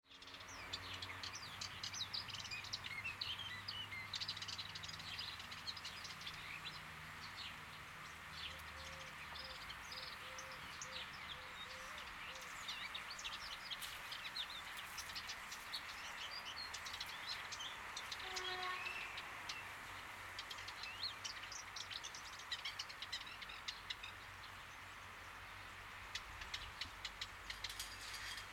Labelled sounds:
Western Subalpine Warbler (Curruca iberiae)
- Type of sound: call, song
- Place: Premià de Mar, Spain
- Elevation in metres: 0
- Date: 2022-04-22 10:30